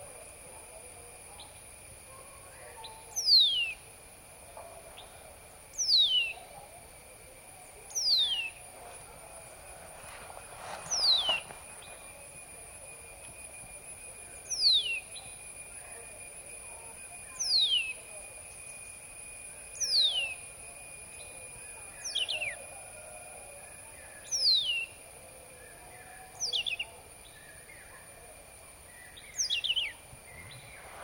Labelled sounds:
White-browed Wagtail (Motacilla maderaspatensis)
- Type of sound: call